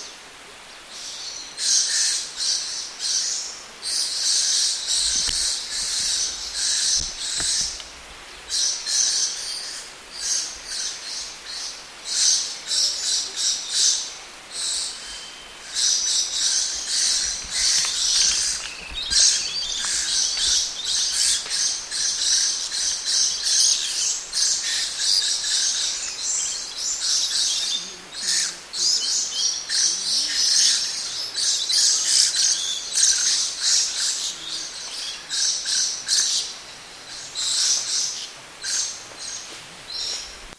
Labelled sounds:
Olive-headed Lorikeet (Trichoglossus euteles)
- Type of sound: call